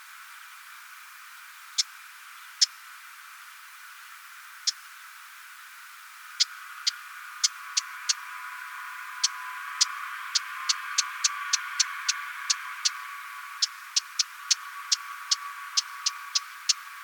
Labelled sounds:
Cyprus Warbler (Curruca melanothorax)
- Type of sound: call